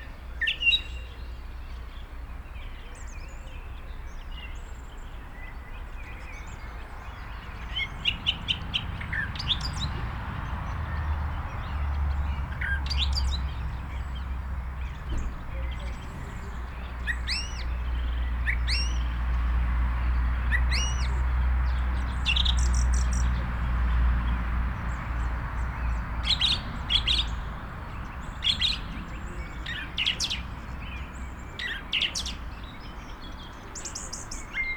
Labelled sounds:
Song Thrush (Turdus philomelos)
- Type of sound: song